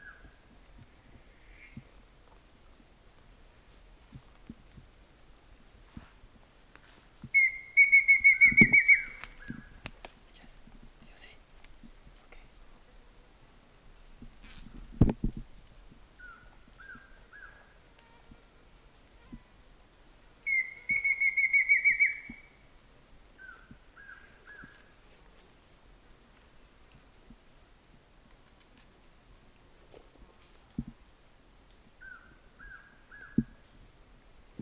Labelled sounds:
Mayan Antthrush (Formicarius moniliger)
- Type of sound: song